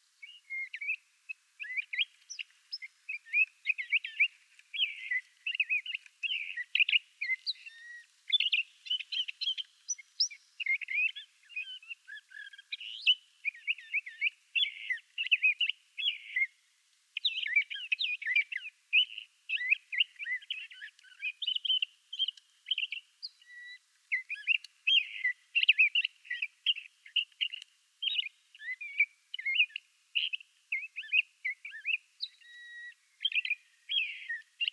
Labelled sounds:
LeConte's Thrasher (Toxostoma lecontei)
- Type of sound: song